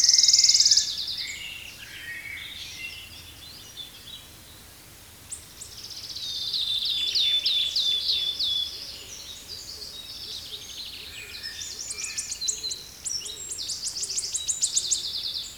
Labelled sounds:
Wood Warbler (Phylloscopus sibilatrix)
- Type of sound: song